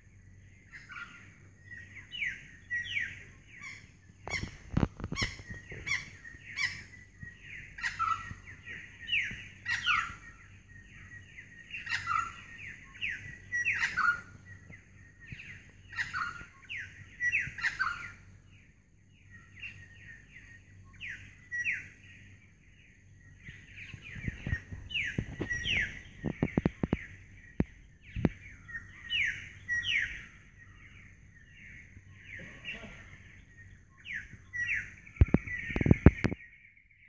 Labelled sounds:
Australasian Figbird (Sphecotheres vieilloti)
- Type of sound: song